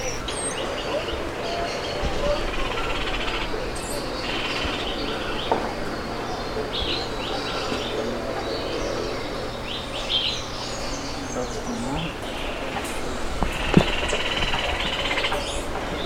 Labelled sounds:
Red-crowned Woodpecker (Melanerpes rubricapillus)
- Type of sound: call
- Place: near La Minca below RNA El Dorado, Sierra de Santa Marta, Magdalena, Colombia
- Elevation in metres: 800
- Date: 2016-04-03 09:00